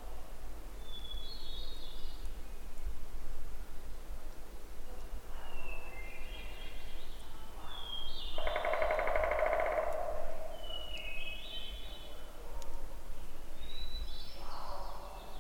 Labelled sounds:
American Three-toed Woodpecker (Picoides dorsalis)
- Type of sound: drumming